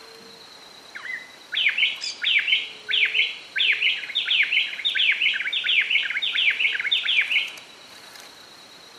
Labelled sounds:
Buff-breasted Wren (Cantorchilus leucotis)
- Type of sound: song
- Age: adult
- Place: Santa Rita do Novo Destino, Goiás, Chácara Jayrson, Brazil
- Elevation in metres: 500
- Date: 2022-07-31 8:07